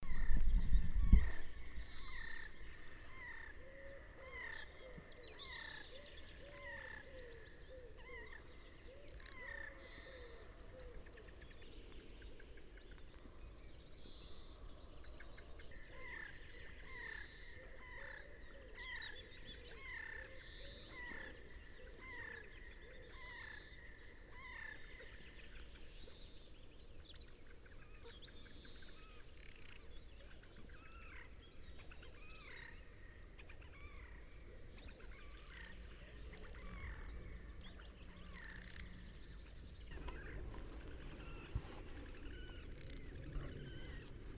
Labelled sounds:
Horned Grebe (Podiceps auritus)
- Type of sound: call
- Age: adult
- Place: Solberget, Sonebo, Kinda Municipality, Östergötlands län, Sweden
- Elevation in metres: 140
- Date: 2023-05-04 19:00